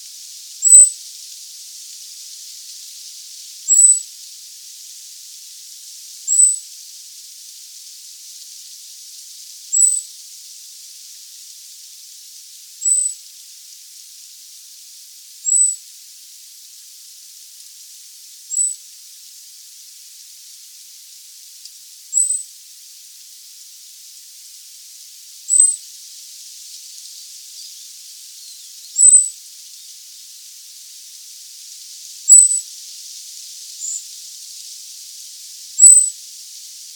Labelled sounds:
Common Blackbird (Turdus merula)
- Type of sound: call